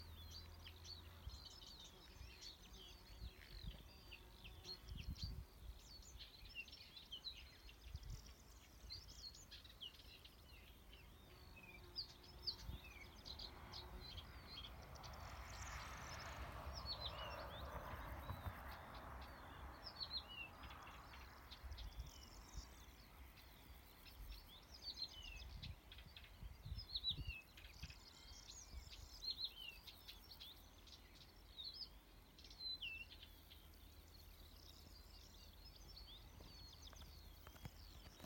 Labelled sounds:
Blyth's Reed Warbler (Acrocephalus dumetorum)
- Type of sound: song
- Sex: male
- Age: adult
- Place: Beachy Head. East Sussex, England., United Kingdom
- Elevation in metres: 50
- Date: 2020-06-16 13:30